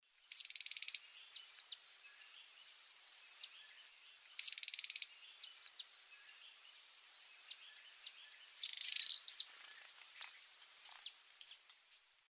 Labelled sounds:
Cinnamon Flycatcher (Pyrrhomyias cinnamomeus)
- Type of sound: flight call, song
- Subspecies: pyrrhopterus
- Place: Napo: 'Cabañas San Isidro', 1-2 km SW Cosanga, Ecuador
- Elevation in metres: 2050